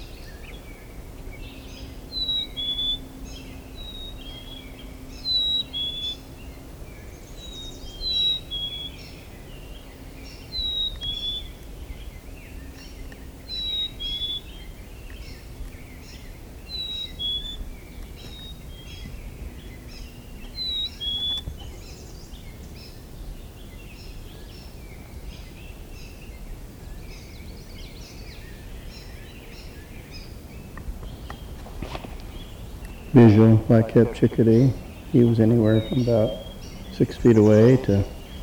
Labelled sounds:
Black-capped Chickadee (Poecile atricapillus)